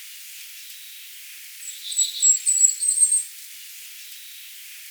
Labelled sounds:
Golden-crowned Kinglet (Regulus satrapa)
- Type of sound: song
- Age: adult
- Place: Thornton Creek Ravine, Seattle, King County, Washington, United States
- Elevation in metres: 60
- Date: 2020-04-19 8:38
- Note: Bird singing unseen in in the canopy of a large deciduous tree